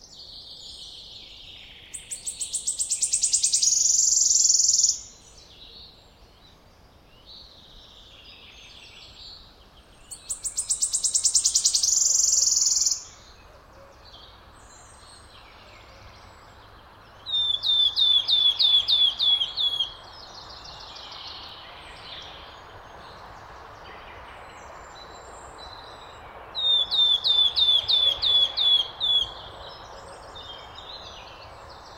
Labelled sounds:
Wood Warbler (Phylloscopus sibilatrix)
- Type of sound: song